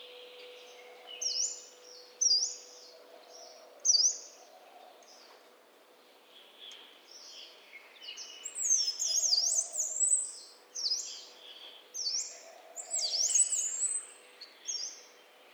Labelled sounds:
Yellow-browed Warbler (Phylloscopus inornatus)